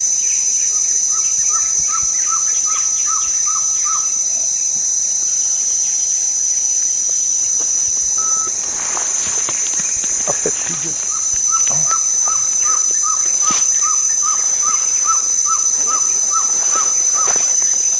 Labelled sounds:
Bar-tailed Trogon (Apaloderma vittatum)
- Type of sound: song
- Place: Mubwindi trail, Ruhija, Bwindi Impenetrable Forest, Uganda
- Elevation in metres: 2200
- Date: 2013-02-17 09:15